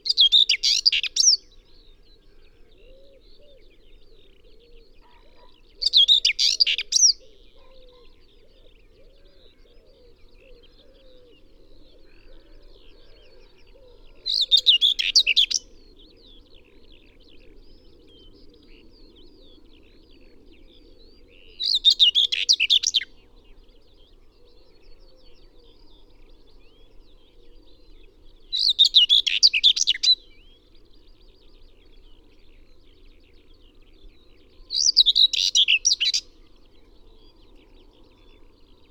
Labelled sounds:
Common Whitethroat (Curruca communis)
- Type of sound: song